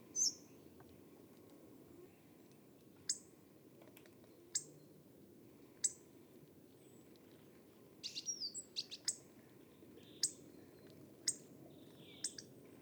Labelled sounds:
Hawfinch (Coccothraustes coccothraustes)
- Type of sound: song